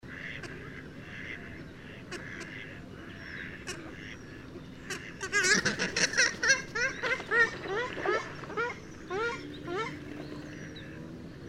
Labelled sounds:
Western Swamphen (Porphyrio porphyrio)
- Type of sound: alarm call, call
- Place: Estany d'Ivars-Vilasana, El Pla d'Urgell, Catalunya, Spain
- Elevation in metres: 240
- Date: 2018-10-20 11:00